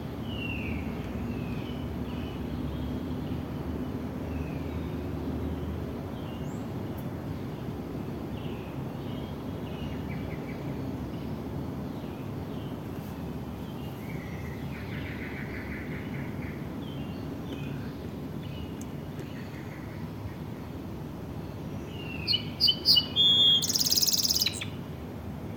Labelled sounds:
Song Sparrow (Melospiza melodia)
- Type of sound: song